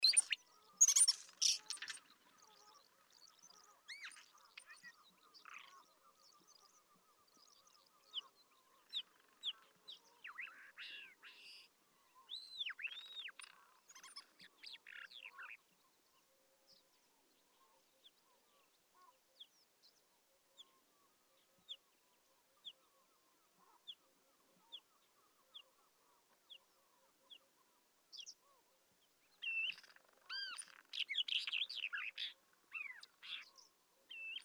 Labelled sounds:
Isabelline Wheatear (Oenanthe isabellina)
- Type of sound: song
- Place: Telmen Nuur, Mongolia
- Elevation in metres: 2170
- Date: 2013-05-28 06:08